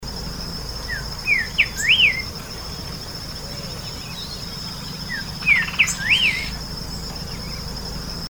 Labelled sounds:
Streaked Saltator (Saltator striatipectus)
- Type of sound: song
- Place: Finca Getzemani, Colombia
- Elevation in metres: 1500
- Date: 2020-09-07 07:00